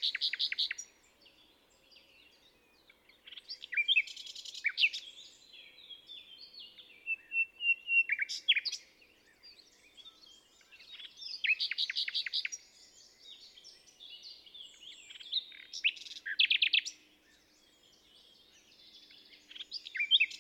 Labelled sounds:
Common Nightingale (Luscinia megarhynchos)
- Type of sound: song